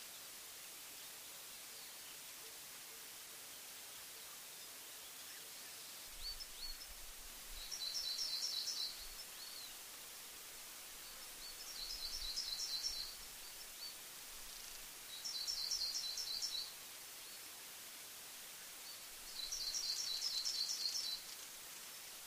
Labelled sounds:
Mistle Thrush (Turdus viscivorus)